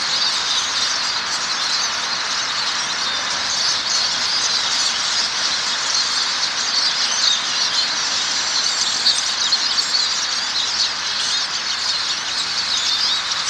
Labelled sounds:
Eurasian Siskin (Spinus spinus)
- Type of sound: call